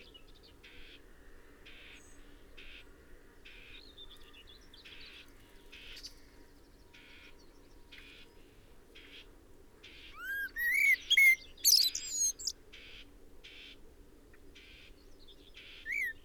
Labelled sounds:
Common Blackbird (Turdus merula)